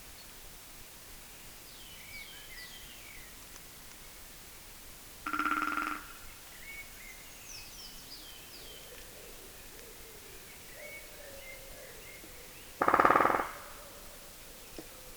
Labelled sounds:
Great Spotted Woodpecker (Dendrocopos major)
- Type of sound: drumming